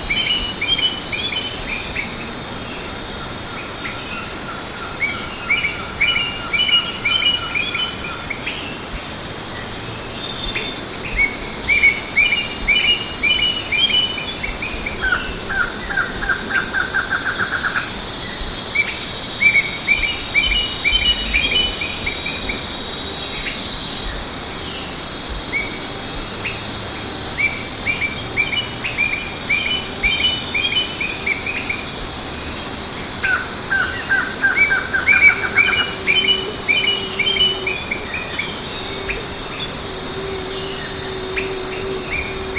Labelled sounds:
Bright-rumped Attila (Attila spadiceus)
- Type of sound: song